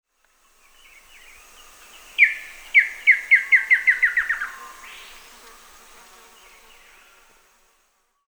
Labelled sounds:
White-lined Antbird (Myrmoborus lophotes)
- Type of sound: canto
- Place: Ramal do Noca, Brazil
- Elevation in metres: 200
- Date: 2018-07-16 11:55